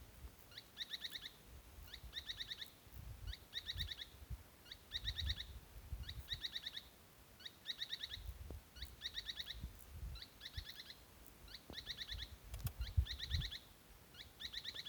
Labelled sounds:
Spix's Spinetail (Synallaxis spixi)
- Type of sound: song
- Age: adult
- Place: Cananéia, São Paulo, Brazil
- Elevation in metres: 10
- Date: 2020-09-10 10:31
- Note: Atlantic Forest